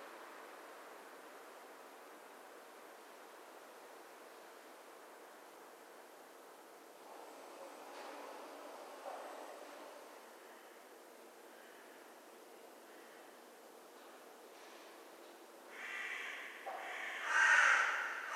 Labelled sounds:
Hooded Crow (Corvus cornix)